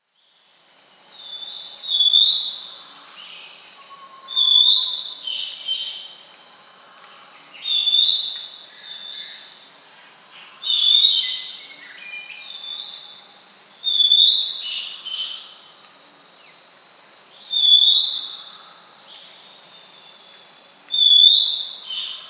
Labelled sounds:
Bornean Black-capped Babbler (Pellorneum capistratoides)
- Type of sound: call, song
- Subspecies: capistratoides
- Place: Kubah National Park, near Kuching, Sarawak, Malaysia
- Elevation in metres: 300
- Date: 2011-11-03 10:00